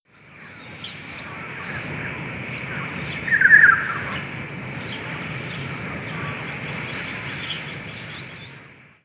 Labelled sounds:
Olive-backed Oriole (Oriolus sagittatus)
- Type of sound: song
- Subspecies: sagittatus
- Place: Campbell Park, Majura, Australian Capital Territory, Australia
- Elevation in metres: 600
- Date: 2014-11-24 18:30